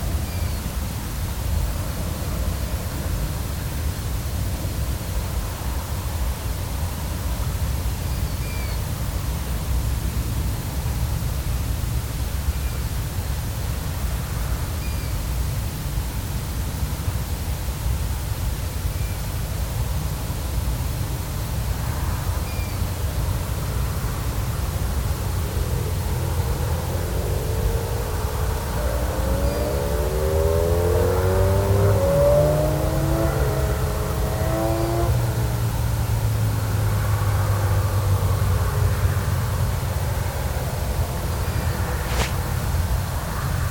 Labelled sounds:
Long-eared Owl (Asio otus)
- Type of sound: call
- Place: Avusy, Genève, Genève, Switzerland
- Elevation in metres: 440
- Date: 2016-06-21 22:00